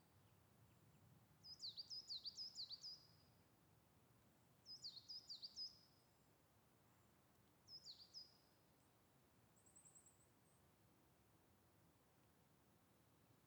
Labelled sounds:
Coal Tit (Periparus ater)
- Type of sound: song